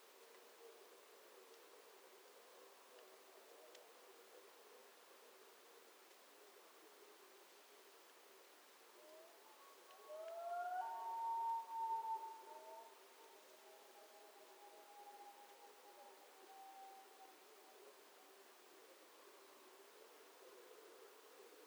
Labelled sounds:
Common Loon (Gavia immer)